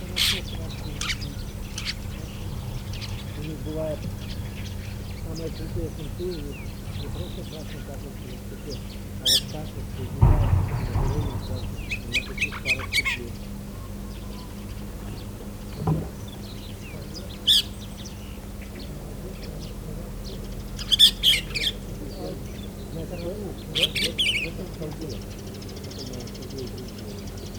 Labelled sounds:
Chestnut-cheeked Starling (Agropsar philippensis)